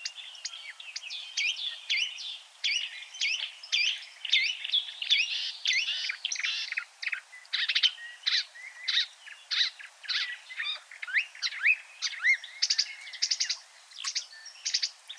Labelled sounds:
Marsh Warbler (Acrocephalus palustris)
- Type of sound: song